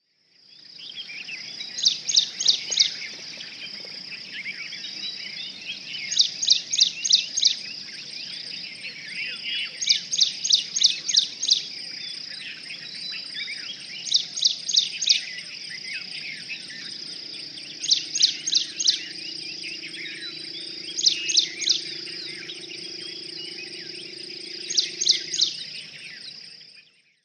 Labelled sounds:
Ashy Prinia (Prinia socialis)
- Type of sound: song
- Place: Yala National Park, Sri Lanka
- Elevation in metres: 20
- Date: 2014-05-29 08:30